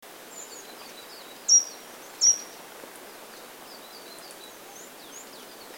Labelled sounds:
Short-toed Treecreeper (Certhia brachydactyla)
- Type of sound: call
- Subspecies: harterti
- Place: Belgrad Ormanı, İstanbul, Turkey
- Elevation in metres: 175
- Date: 2008-12-27 12:00